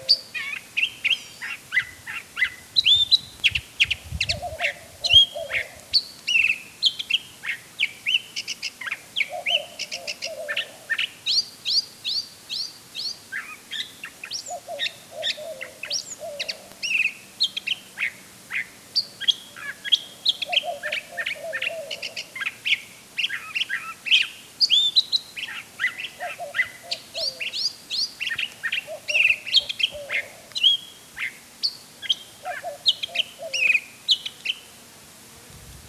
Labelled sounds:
Ocellated Thrasher (Toxostoma ocellatum)
- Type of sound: song